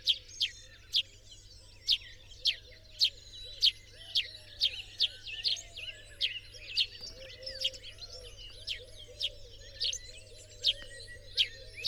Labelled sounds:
Eurasian Tree Sparrow (Passer montanus)
- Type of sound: call